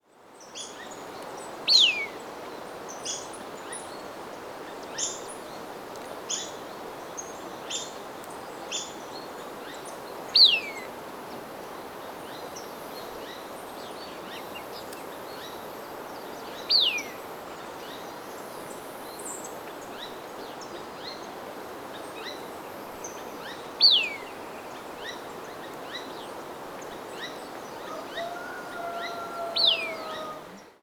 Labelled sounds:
Mountain Elaenia (Elaenia frantzii)
- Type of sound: song
- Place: Reserva San Rafael, Vereda La Aguadita, Fusafasugá, Cundinamarca, Colombia
- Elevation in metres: 2000
- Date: 2015-05-09 13:14
- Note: One bird singing in low shrubs near to secondary forest. Distance: 20 m to mic. ID accurancy: 100%. Habitat: Secondary montane forest. Code: 150509_2394. TASCAM DR 100 MKII with internal mic